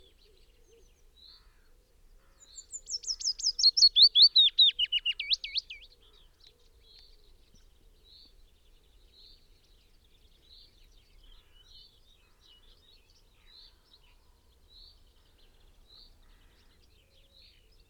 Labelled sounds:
Willow Warbler (Phylloscopus trochilus)
- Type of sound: song
- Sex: male
- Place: Ryedale District (near Helperthorpe), North Yorkshire, England, United Kingdom
- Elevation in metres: 80
- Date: 2014-04-29 05:38